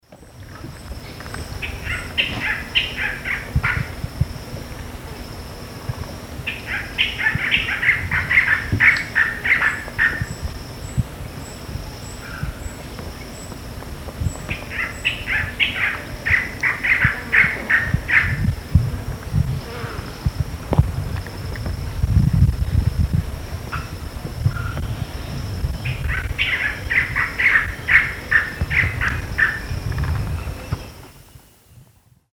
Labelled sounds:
Jet Antbird (Cercomacra nigricans)
- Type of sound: song
- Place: Esmeraldas: Rio Santiago: downstream from La Pampa, Ecuador
- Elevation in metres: 1
- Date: 2001-06-14 12:15